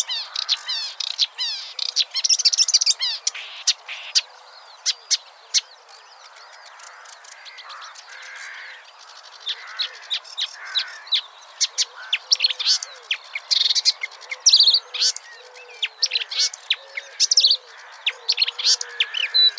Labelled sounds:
Marsh Warbler (Acrocephalus palustris)
- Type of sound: song